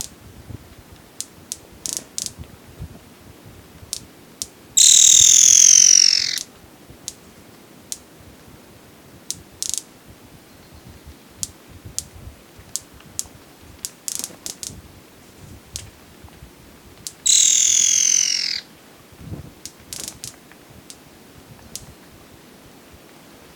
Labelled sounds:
Rufous-headed Pygmy Tyrant (Pseudotriccus ruficeps)
- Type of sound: song
- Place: Guayabetal, Cundinamarca, Colombia
- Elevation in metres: 2100
- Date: 2021-12-06 08:00